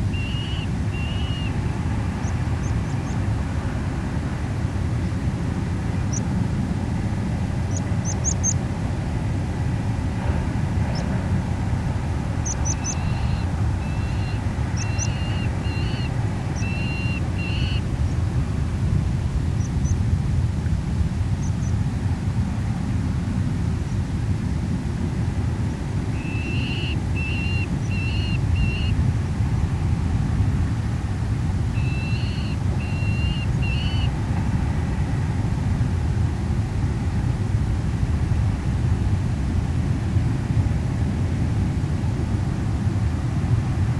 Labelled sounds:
Peregrine Falcon (Falco peregrinus)
- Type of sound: flight call